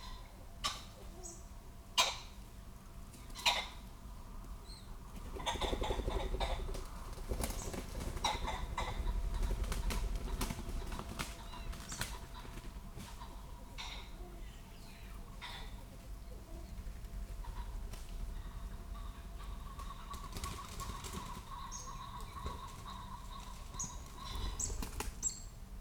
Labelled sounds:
Common Pheasant (Phasianus colchicus)